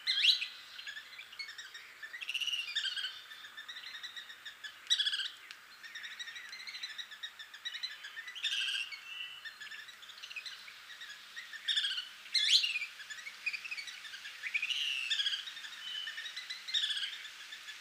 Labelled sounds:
Thick-billed Kingbird (Tyrannus crassirostris)
- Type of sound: call